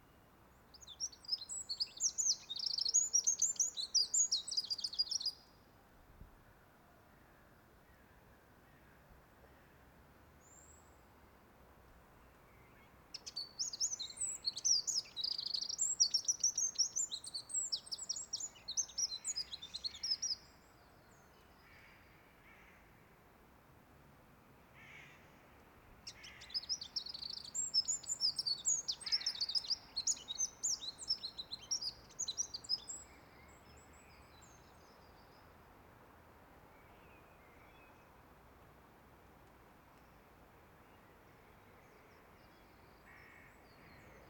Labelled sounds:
Eurasian Wren (Troglodytes troglodytes)
- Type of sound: song
- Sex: male
- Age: adult
- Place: Târgu Mureș, Municipiul Târgu - Mureș, Județul Mureș, Romania
- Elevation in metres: 320
- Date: 2023-03-10 06:39
- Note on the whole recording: Recording: 80 Hz LCF Processing: Only trimming (Audacity 3.2.5 on Win10)